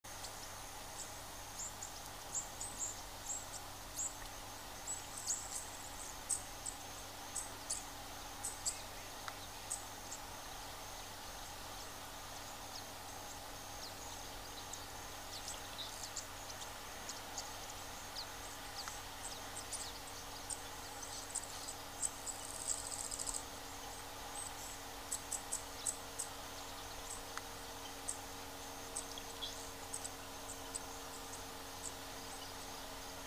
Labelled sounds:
Yellow-crowned Bishop (Euplectes afer)
- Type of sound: call, song
- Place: brazo del este, sevilla, andalucía, Spain
- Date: 2016-09-25